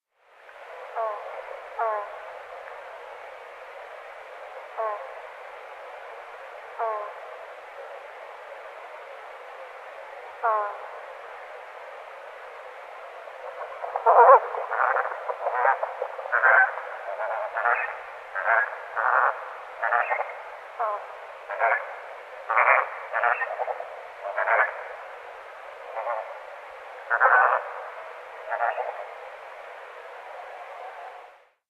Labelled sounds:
Chilean Flamingo (Phoenicopterus chilensis)
- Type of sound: call
- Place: Chivay area, Peru
- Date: 2009-08-04 12:00
- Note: ID certainty 100%. (Archiv. tape 548 side A track 62 seq. A)